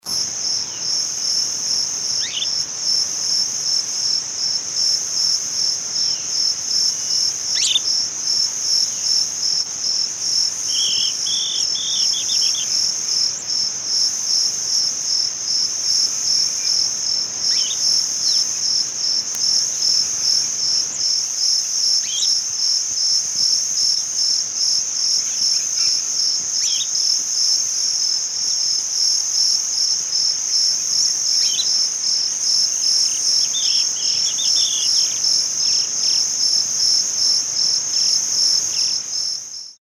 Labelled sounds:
Mottle-backed Elaenia (Elaenia gigas)
- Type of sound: call
- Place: Pastaza: Isla Sharamentsa, Río Pastaza, Ecuador
- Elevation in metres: 260
- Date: 1996-10-23 06:30